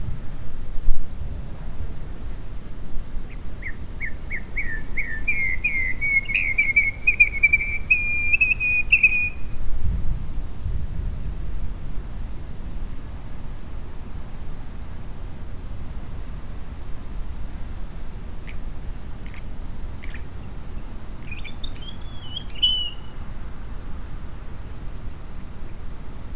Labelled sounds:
Spiny-cheeked Honeyeater (Acanthagenys rufogularis)
- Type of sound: call, song
- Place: Wild Dog Hill area, Whyalla, South Australia, Australia
- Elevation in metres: 70
- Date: 2017-01-24 09:20
- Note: ARU recording. Bird singing very close to recorder